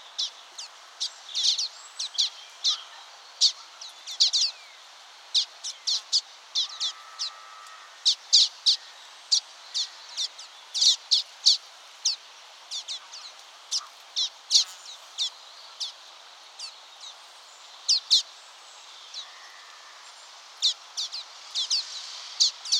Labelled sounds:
Common Waxbill (Estrilda astrild)
- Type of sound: call